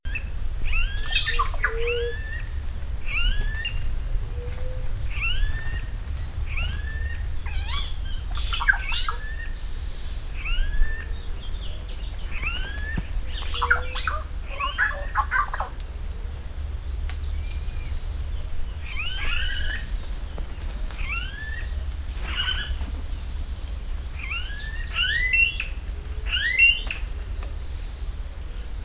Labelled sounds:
Yellow-rumped Cacique (Cacicus cela)
- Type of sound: song
- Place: San Francisco Nature Reserve, Torti, Panama
- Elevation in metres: 320
- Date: 2017-10-11 07:54